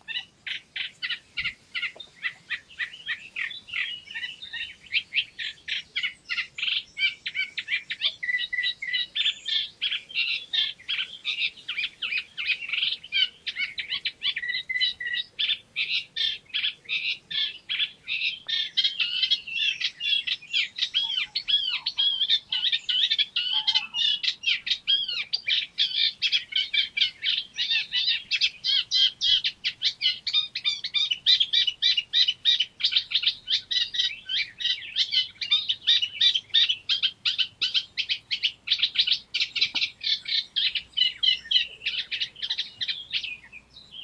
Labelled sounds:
Eurasian Reed Warbler (Acrocephalus scirpaceus)
- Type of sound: song